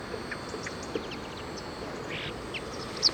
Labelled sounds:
Common Starling (Sturnus vulgaris)
- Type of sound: flight call, rolled call
- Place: Lège-Cap-Ferret, Gironde, Nouvelle-Aquitaine, France
- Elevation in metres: 10
- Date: 2019-10-23 09:00